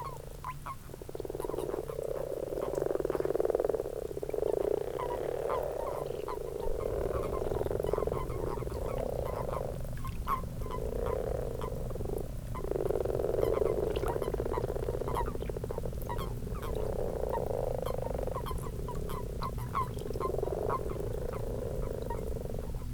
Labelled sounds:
Common Frog (Rana temporaria)
- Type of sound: advertisement call